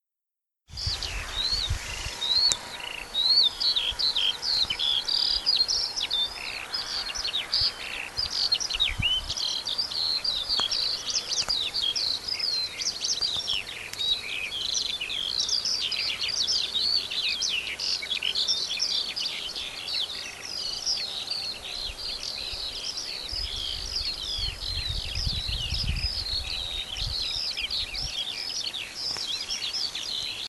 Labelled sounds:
Eurasian Skylark (Alauda arvensis)
- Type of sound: song
- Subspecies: armenica
- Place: Soğuksu, Çaldıran, Van Province, Turkey
- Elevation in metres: 2200
- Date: 2013-06-20 17:00